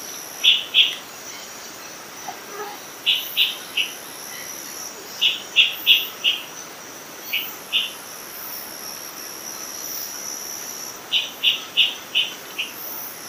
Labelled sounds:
Fuscous Flycatcher (Cnemotriccus fuscatus)
- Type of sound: song
- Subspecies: bimaculatus
- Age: adult
- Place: Itapoá, Santa Catarina, Brazil
- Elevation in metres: 20
- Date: 2020-02-14 9:20